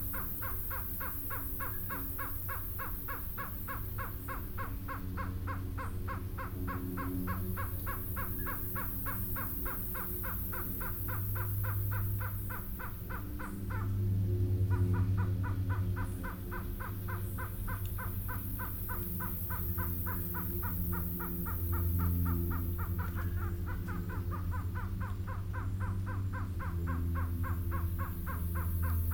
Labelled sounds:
Slaty-tailed Trogon (Trogon massena)
- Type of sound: song